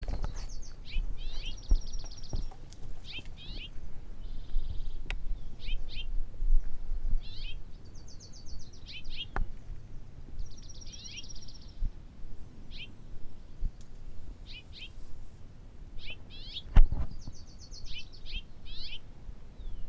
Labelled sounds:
House Finch (Haemorhous mexicanus)
- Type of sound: call
- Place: Prisoner's Harbor, Santa Cruz Island, Santa Barbara Co., California, United States
- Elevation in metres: 10
- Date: 2012-06-16 11:00